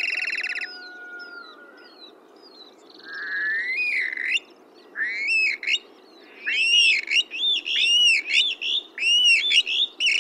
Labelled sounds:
Plumbeous Rail (Pardirallus sanguinolentus)
- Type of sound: song